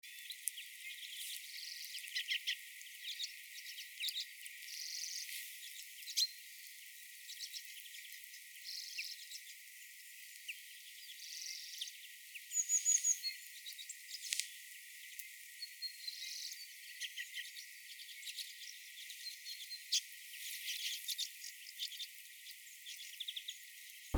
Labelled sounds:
Common Redpoll (Acanthis flammea)
- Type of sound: call, song
- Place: Cheboksary, gorod Cheboksary, Республика Чувашская - Чувашия, Russian Federation
- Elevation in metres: 190
- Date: 2014-04-14 09:00